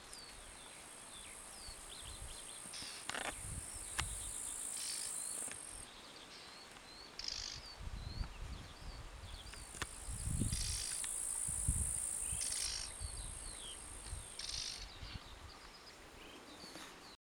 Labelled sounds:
Sedge Warbler (Acrocephalus schoenobaenus)
- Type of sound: call